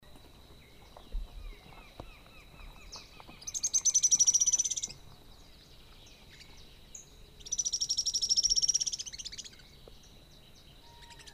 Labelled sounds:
Stripe-crowned Spinetail (Cranioleuca pyrrhophia)
- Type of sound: song
- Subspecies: pyrrhophia
- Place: Salta: Vaqueros, 1400 m, Argentina
- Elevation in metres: 1400
- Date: 2015-10-28 06:20